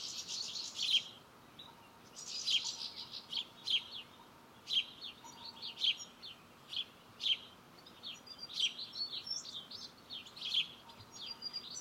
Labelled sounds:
House Sparrow (Passer domesticus)